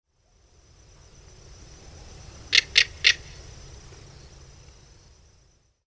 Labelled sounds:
Crested Caracara (Caracara plancus)
- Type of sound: call, song
- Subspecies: plancus
- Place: Queimados, Rio de Janeiro, Brazil
- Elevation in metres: 60
- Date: 2020-08-27 09:42